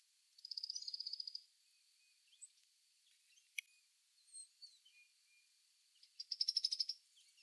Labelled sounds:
Brown-headed Cowbird (Molothrus ater)
- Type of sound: call, song
- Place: North Carolina (near Raleigh), Wake County, North Carolina, United States
- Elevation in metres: 110
- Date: 2017-04-08 17:00